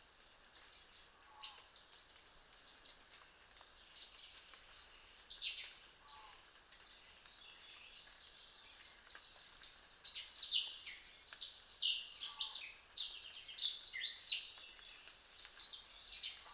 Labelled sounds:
Ochre-breasted Tanager (Chlorothraupis stolzmanni)
- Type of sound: song